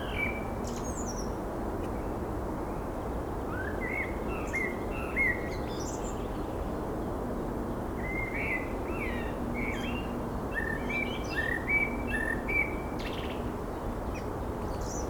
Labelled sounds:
Song Thrush (Turdus philomelos)
- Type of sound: song